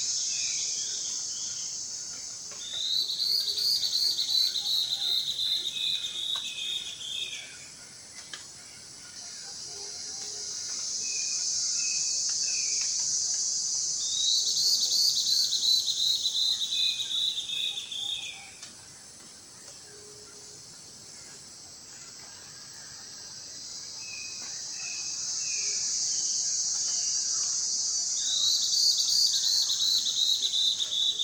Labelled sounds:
Spotted Antbird (Hylophylax naevioides)
- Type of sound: song